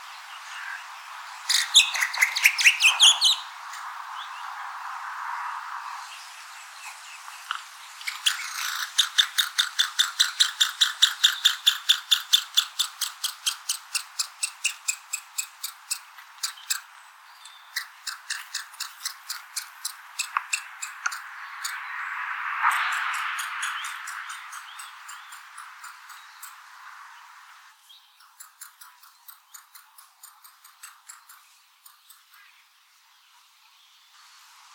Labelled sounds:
Reeves's Pheasant (Syrmaticus reevesii)
- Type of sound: song